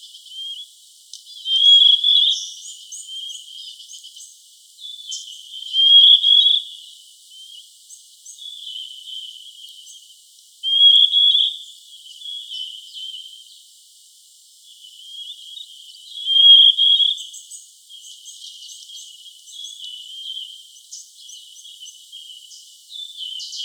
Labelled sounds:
Grey Tit-Flycatcher (Myioparus plumbeus)
- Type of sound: song